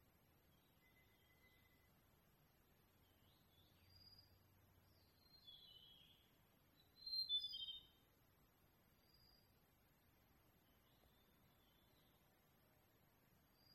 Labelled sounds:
White-tailed Robin (Myiomela leucura)
- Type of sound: song